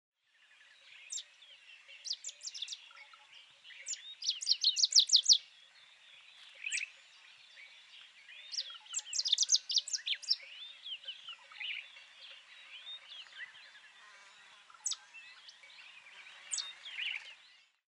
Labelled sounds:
Yellow-fronted Canary (Crithagra mozambica)
- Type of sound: song
- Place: Near Lembeni, Kilimanjaro, Tanzania
- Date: 2019-11-07 07:30